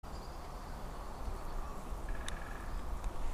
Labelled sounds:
Great Spotted Woodpecker (Dendrocopos major)
- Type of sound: drumming
- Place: parque del dragón, alcalá de guadaíra, sevilla, andalucía, Spain
- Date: 2014-03-23
- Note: Fluvial park near a villaje with natural vegetation. The river have aquatic vegetation too. Gran parque periurbano cerca de un pueblo con vegetación autóptona. En dicha zona circula un río cuya vegetación del cauce también se ha respetado